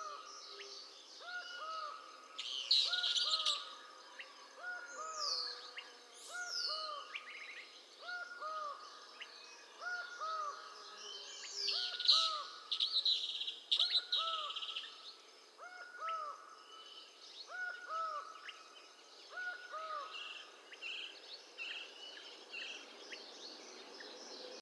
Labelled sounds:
Laughing Falcon (Herpetotheres cachinnans)
- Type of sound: song